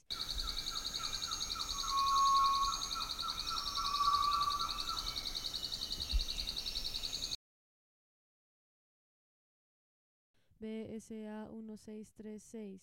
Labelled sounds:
White-throated Tinamou (Tinamus guttatus)
- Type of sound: song
- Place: PNN Chiribiquete, Solano, Caquetá, Colombia
- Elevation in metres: 350
- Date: 2000-01-01